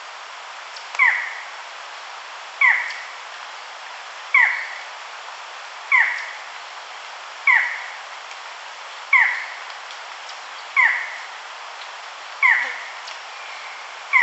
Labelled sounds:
Barred Forest Falcon (Micrastur ruficollis)
- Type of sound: song